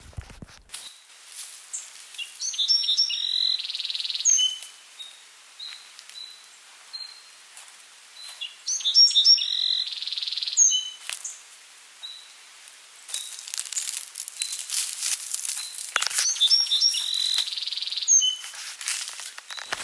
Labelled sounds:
Bewick's Wren (Thryomanes bewickii)
- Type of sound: song
- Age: adult
- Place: Bill Williams NWR, Parker, La Paz County, Arizona, United States
- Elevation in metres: 140
- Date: 2021-03-04 12:00
- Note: About 15m away in riparian area